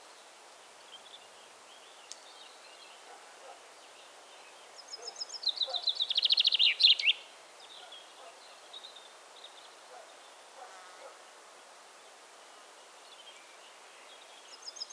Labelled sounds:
Common Chaffinch (Fringilla coelebs)
- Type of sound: song